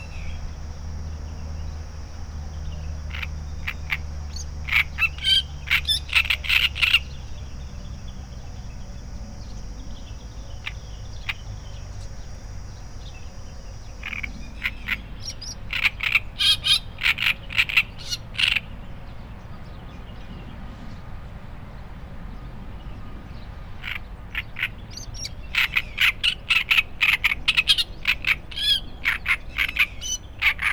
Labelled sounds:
Great Reed Warbler (Acrocephalus arundinaceus)
- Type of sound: song